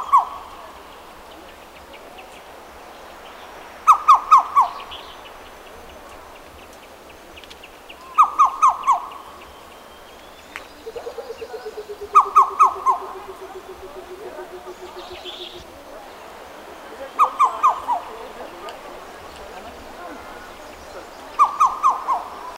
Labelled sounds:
Madagascar Cuckoo (Cuculus rochii)
- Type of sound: song